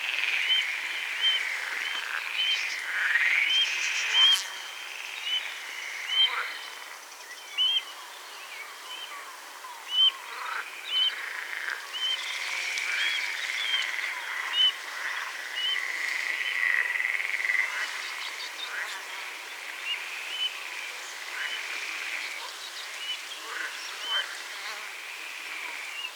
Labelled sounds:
Western Osprey (Pandion haliaetus)
- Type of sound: flight call, song
- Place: Ersa, Haute-Corse, Corsica, France
- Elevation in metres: 0
- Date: 2019-04-15 07:00